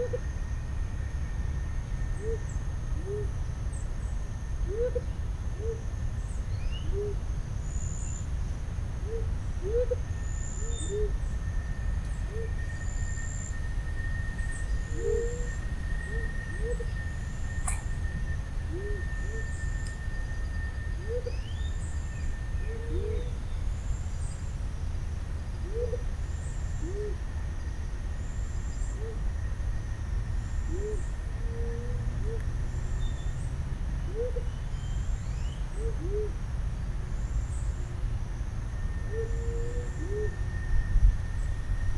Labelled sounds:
Whooping Motmot (Momotus subrufescens)
- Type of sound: song